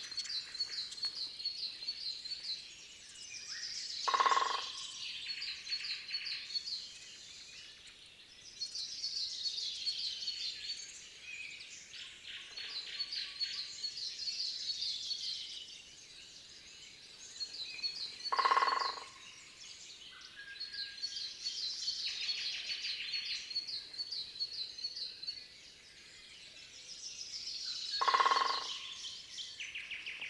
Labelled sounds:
Great Spotted Woodpecker (Dendrocopos major)
- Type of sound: drumming